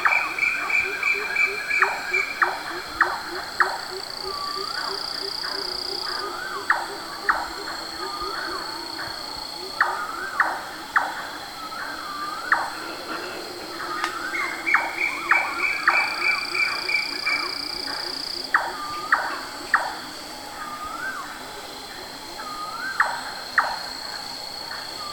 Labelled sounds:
Large-tailed Nightjar (Caprimulgus macrurus)
- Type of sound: song